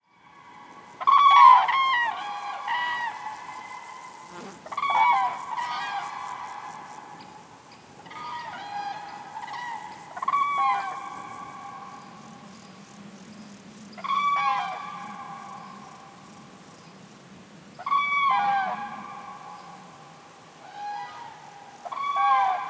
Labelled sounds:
Common Crane (Grus grus)
- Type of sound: flight call
- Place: Gmina Krzemieniewo (near Bojanice), leszczyński, wielkopolskie, Poland
- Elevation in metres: 100
- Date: 2021-08-05 11:30
- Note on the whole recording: Midforest meadows. ME 66, Tascam Dr-100 MK III